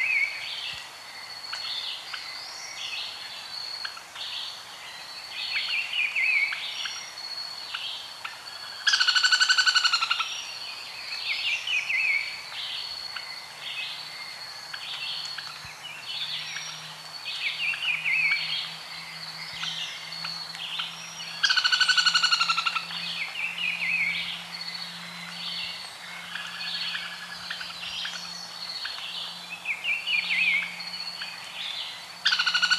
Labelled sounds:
Sepia-capped Flycatcher (Leptopogon amaurocephalus)